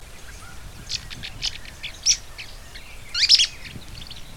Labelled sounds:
Mouse-colored Tyrannulet (Phaeomyias murina)